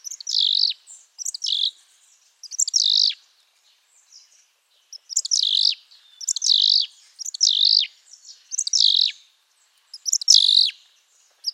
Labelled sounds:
Mexican Chickadee (Poecile sclateri)